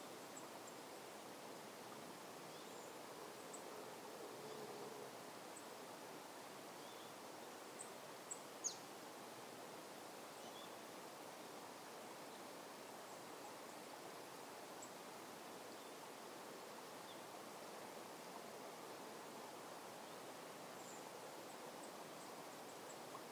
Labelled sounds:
Marsh Tit (Poecile palustris)
- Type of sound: call